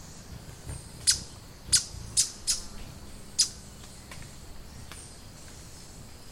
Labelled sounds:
Saw-billed Hermit (Ramphodon naevius)
- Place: Ubatuba, São Paulo, Brazil
- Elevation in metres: 30
- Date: 2015-06-22 07:55
- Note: No modification. Near Jonas place, Sitio Folha Seca, Ubatuba, hummingbird feeding station in the rainforest